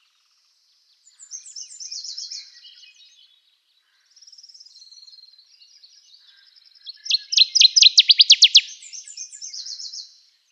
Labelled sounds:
Northern Waterthrush (Parkesia noveboracensis)
- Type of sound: song